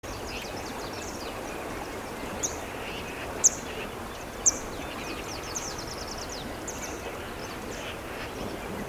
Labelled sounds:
White Wagtail (Motacilla alba)
- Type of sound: call
- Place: Temirlan, Ordabasy District, South Kazakhstan, Kazakhstan
- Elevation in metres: 280
- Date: 2014-05-15 06:00